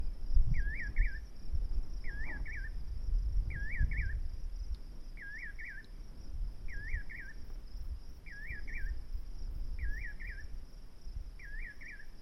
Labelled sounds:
Donaldson Smith's Nightjar (Caprimulgus donaldsoni)
- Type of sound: song
- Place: Satao Elerai, Kajiado County, Kenya
- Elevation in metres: 1500
- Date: 2017-12-24 19:30
- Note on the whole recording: Photographed with spotlight. Common nightjar in the area, several heard within 5 kms